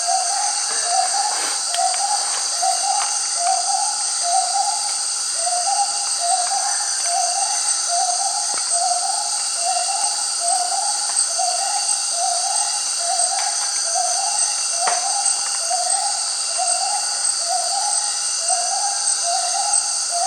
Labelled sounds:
Marbled Wood Quail (Odontophorus gujanensis)
- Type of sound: alarm call, song
- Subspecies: buckleyi
- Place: Sani lodge, Napo, Ecuador
- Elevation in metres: 220
- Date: 2012-03-30 18:24
- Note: song given at dusk, beginning and end of near-endless song truncated